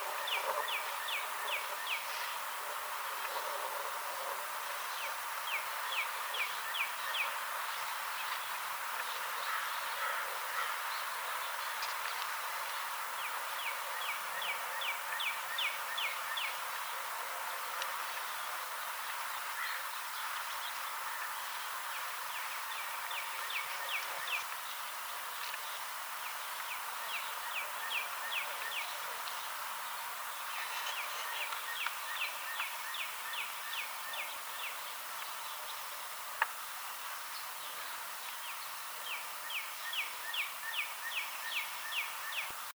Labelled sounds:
Northern Cardinal (Cardinalis cardinalis)
- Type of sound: song